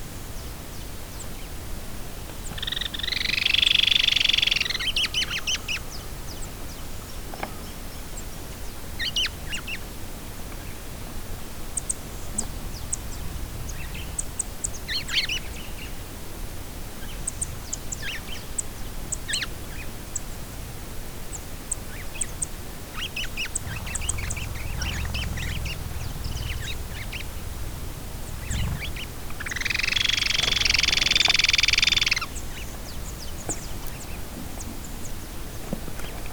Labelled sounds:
Buff-breasted Earthcreeper (Upucerthia validirostris)
- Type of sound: call